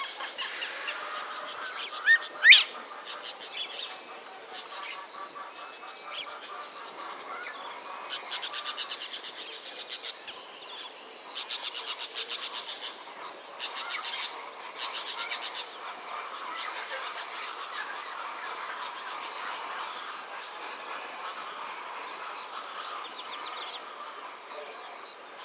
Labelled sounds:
Crested Bobwhite (Colinus cristatus)
- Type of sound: song
- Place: Mana Dulce, Cundinamarca, Colombia
- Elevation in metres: 380
- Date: 2020-06-06 08:30